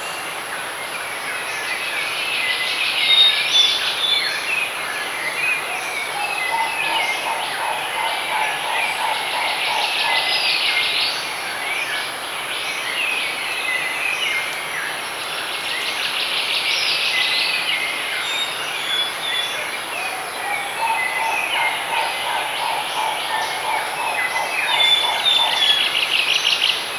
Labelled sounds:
Swynnerton's Robin (Swynnertonia swynnertoni)
- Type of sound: song